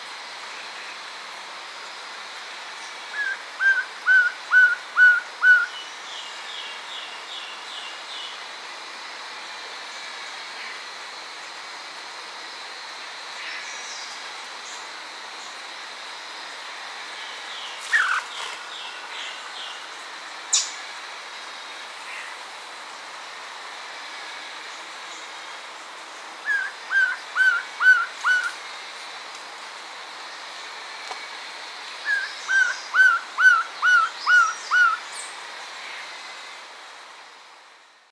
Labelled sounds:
Black-throated Trogon (Trogon rufus)